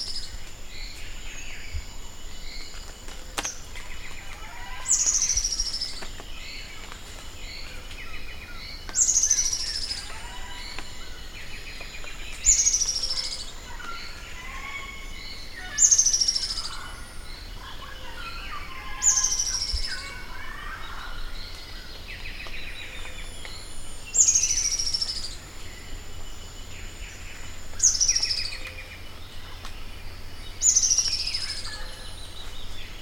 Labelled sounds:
Ornate Stipplethroat (Epinecrophylla ornata)
- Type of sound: song